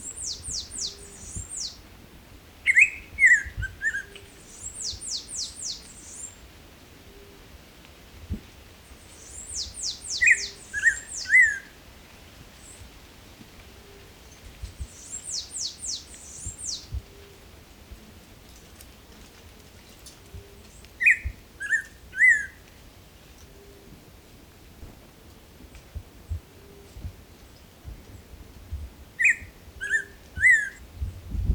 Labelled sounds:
Black-throated Grosbeak (Saltator fuliginosus)
- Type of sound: song
- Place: Santa Rita do Passa Quatro, São Paulo, Brazil
- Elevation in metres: 600
- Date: 2017-09-06 12:30